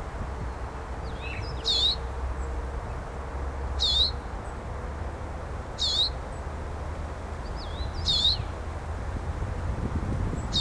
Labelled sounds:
Common Rosefinch (Carpodacus erythrinus)
- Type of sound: begging call